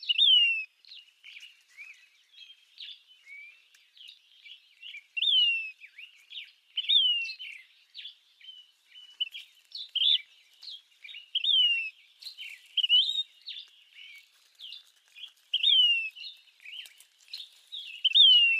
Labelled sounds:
Say's Phoebe (Sayornis saya)
- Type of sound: dawn song